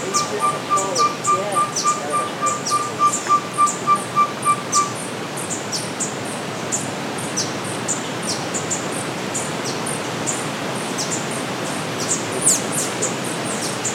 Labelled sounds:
Ferruginous Pygmy Owl (Glaucidium brasilianum)
- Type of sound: song